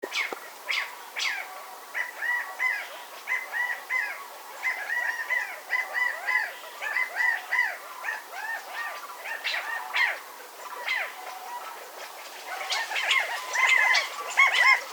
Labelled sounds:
California Quail (Callipepla californica)
- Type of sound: alarm call, call, song
- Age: adult
- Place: NW Oak Island Rd, Sauvie Island, Multnomah County, Oregon, United States
- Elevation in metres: 10
- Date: 2019-11-06 12:21